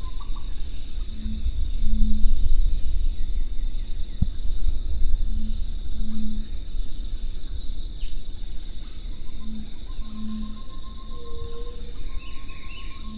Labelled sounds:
Red-ruffed Fruitcrow (Pyroderus scutatus)
- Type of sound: song